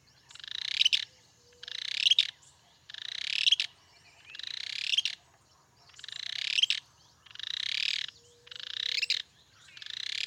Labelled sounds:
Tawny-crowned Pygmy Tyrant (Euscarthmus meloryphus)
- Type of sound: song